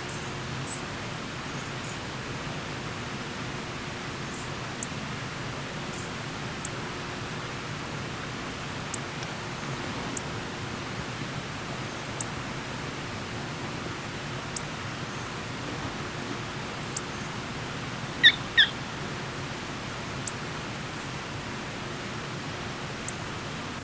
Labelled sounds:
Tucuman Mountain Finch (Poospiza baeri)
- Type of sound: call